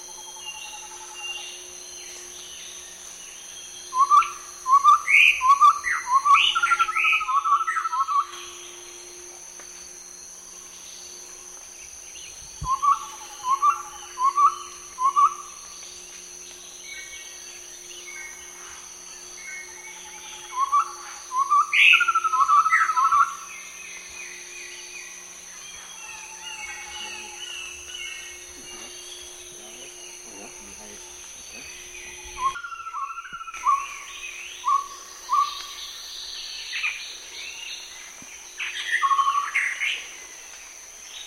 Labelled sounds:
Chestnut-rumped Babbler (Stachyris maculata)